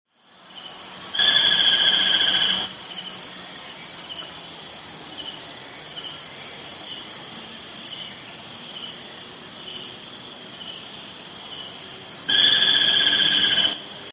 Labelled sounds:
Common Flameback (Dinopium javanense)
- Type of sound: song
- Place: KSNP; Kuala Selangor, Selangor, Malaysia
- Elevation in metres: 10
- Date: 2015-12-08 18:00